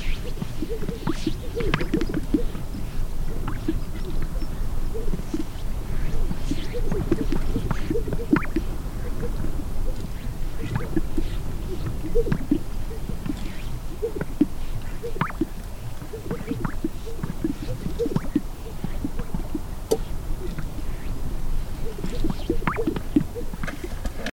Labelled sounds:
Sage Grouse (Centrocercus urophasianus)
- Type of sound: song